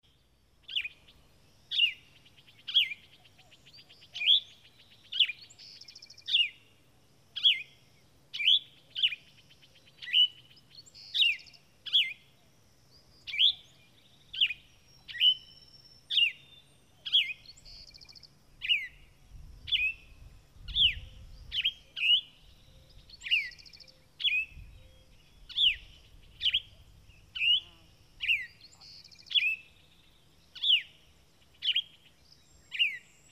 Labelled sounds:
Grey Vireo (Vireo vicinior)
- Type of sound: song
- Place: Kickapoo Cavern State Park, Texas, United States
- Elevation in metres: 500
- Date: 2016-04-12 09:00
- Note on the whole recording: Raw recording, no modification. Territorial male singing in small juniper tree at distance of 20 feet. Weather - mostly cloudy, low wind